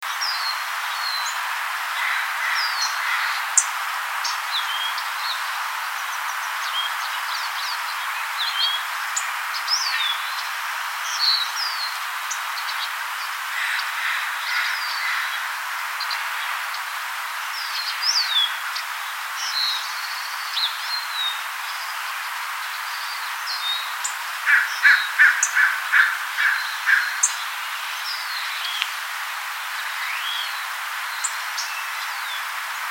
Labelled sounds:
Orange-crowned Warbler (Leiothlypis celata)
- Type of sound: call
- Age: adult
- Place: 2310 North Wygant Street, North Portland, Multnomah County, Oregon, United States
- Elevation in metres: 60
- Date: 2019-04-26 09:21